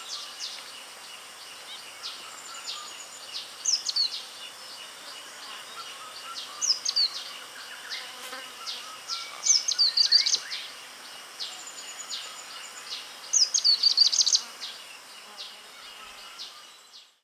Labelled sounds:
Grey-breasted Prinia (Prinia hodgsonii)
- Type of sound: song